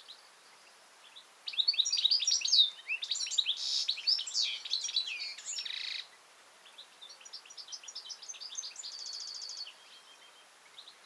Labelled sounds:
European Goldfinch (Carduelis carduelis)